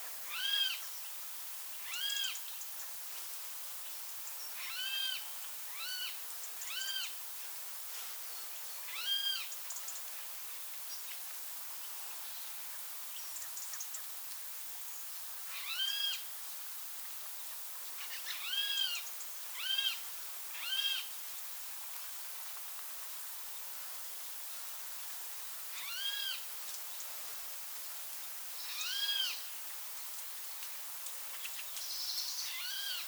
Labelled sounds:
Water Rail (Rallus aquaticus)
- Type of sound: call